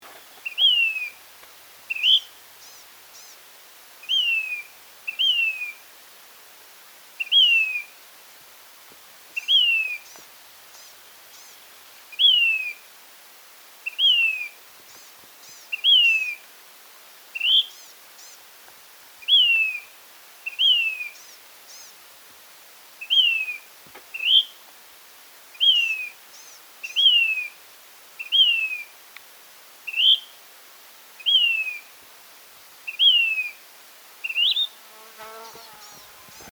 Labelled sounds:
Say's Phoebe (Sayornis saya)
- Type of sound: song
- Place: Lincoln County, Nevada, United States
- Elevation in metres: 1900
- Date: 2018-04-27 07:00
- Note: About 40ft away near edge of Pinyon-Juniper woodland and sagebrush steppe